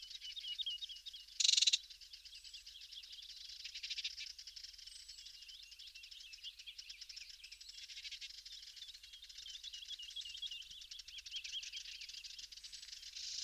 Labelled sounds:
Melodious Warbler (Hippolais polyglotta)
- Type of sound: alarm call
- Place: Brissac, Hérault, Occitanie, France
- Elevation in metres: 280
- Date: 2019-05-18 09:30